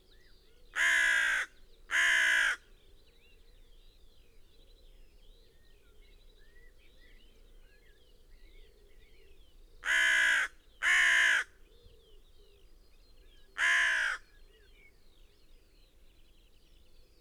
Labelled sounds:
Carrion Crow (Corvus corone)